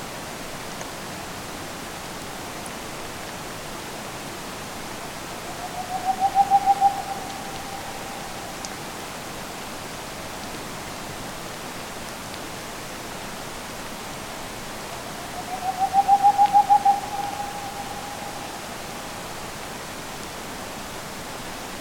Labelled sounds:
Boreal Owl (Aegolius funereus)
- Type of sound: song